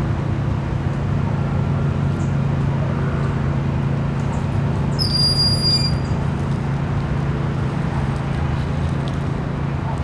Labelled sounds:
Broad-winged Hawk (Buteo platypterus)
- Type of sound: call